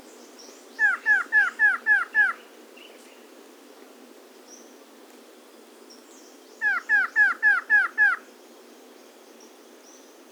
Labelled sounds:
Variable Antshrike (Thamnophilus caerulescens)
- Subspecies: caerulescens
- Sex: male
- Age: adult
- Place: Mata da torre, Brazil
- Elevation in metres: 1100
- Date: 2023-09-14 09:02